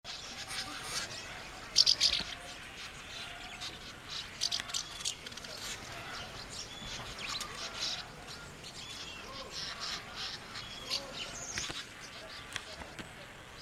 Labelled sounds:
Common House Martin (Delichon urbicum)
- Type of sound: call
- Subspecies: urbicum
- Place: Toky, Pidvolochys'kyi district, Ternopil's'ka oblast, Ukraine
- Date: 2013-07-27